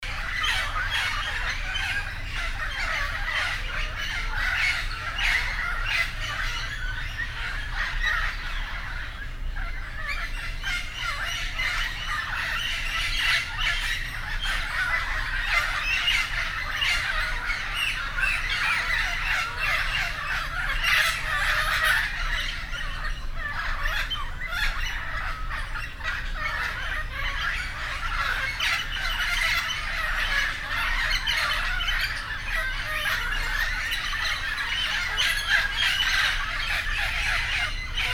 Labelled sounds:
Red-lored Amazon (Amazona autumnalis)
- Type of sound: call, song
- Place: Gamboa, Colon province, Panama
- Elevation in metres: 30
- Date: 2017-07-04 06:23
- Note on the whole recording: A large group singing in a tree above me